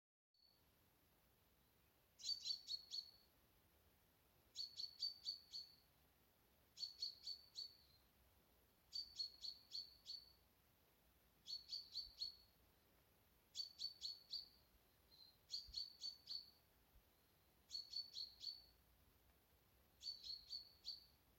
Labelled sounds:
Common Chaffinch (Fringilla coelebs)
- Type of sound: call
- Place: Casali del Manco, Province of Cosenza, Calabria, Italy
- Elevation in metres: 1400
- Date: 2021-03-01 16:58